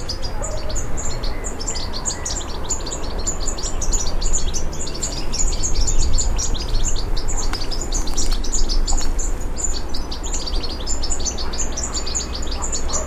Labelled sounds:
European Goldfinch (Carduelis carduelis)
- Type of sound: call